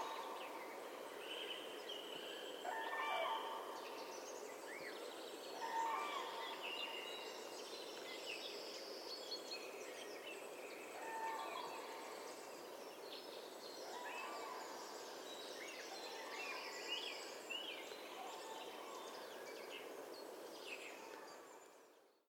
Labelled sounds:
Common Crane (Grus grus)
- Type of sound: flight call